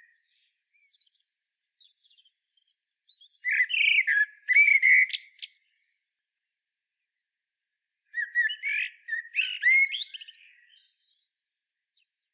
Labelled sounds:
Common Blackbird (Turdus merula)
- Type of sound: song